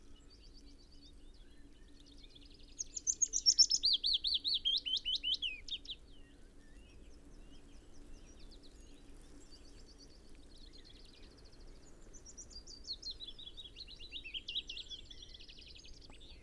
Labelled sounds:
Willow Warbler (Phylloscopus trochilus)
- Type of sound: song
- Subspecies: trochilus
- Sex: male
- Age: adult
- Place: Ryedale District (near Helperthorpe), North Yorkshire, England, United Kingdom
- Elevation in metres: 80
- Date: 2020-05-01 06:25
- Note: Willow warbler song ... dpa 4060s in parabolic to MioxPre3 ... not edited ... background noise